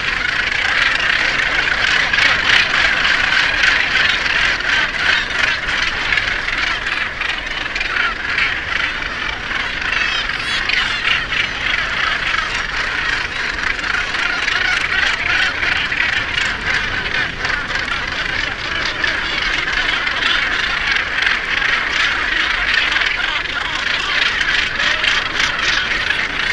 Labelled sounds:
Northern Gannet (Morus bassanus)